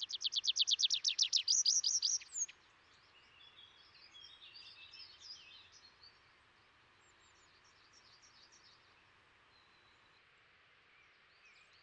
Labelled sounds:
Tree Pipit (Anthus trivialis)
- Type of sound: song